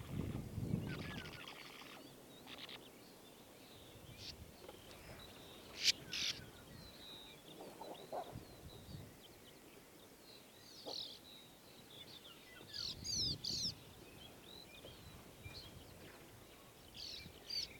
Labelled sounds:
Sand Martin (Riparia riparia)